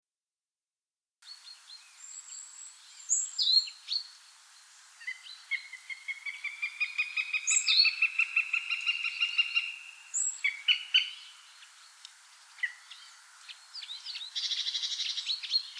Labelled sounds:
Northern Goshawk (Accipiter gentilis)
- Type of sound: call, flight call
- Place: Hagenheimer Wald Süd, Hofstetten (near Landsberg), Upper Bavaria, Bavaria, Germany
- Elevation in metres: 700
- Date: 2018-10-18 07:22
- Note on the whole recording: a very restless Accipiter, moving through and going round in circles over the forest and calling, nearly all the time I was present (about one hour). Pitch level some accelerating